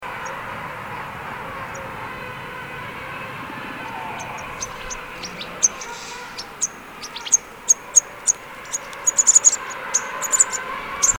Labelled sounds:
South Georgia Pipit (Anthus antarcticus)
- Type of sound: call
- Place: Salisbury Plain, South Georgia, Antarctica
- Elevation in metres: 0
- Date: 2015-12-24 08:00